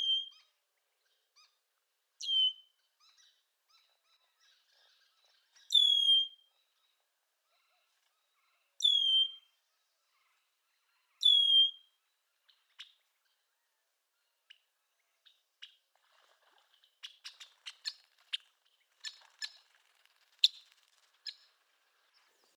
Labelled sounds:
Red-winged Blackbird (Agelaius phoeniceus)
- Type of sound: call